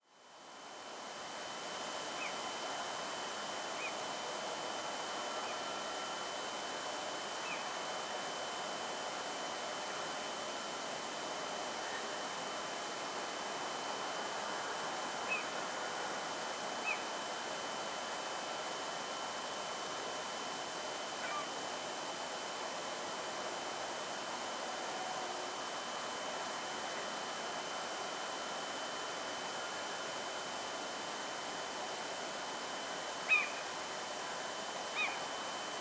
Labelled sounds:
Little Owl (Athene noctua)
- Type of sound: nocturnal flight call
- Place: Hoboken, Antwerpen, Vlaanderen, Belgium
- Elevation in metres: 10
- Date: 2020-04-24 01:30
- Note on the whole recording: Above city center